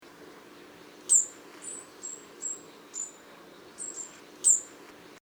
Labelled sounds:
Green-backed Firecrown (Sephanoides sephaniodes)
- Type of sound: call
- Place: PN Yerba Loca, Chile
- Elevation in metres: 2100
- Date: 2013-03-09 09:30